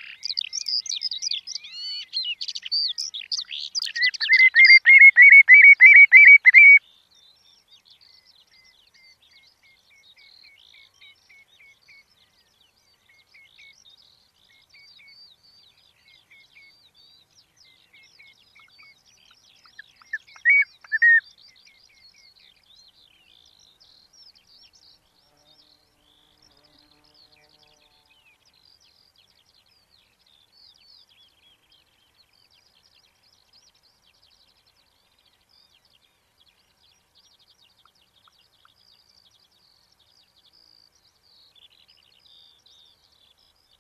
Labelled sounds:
Common Redshank (Tringa totanus)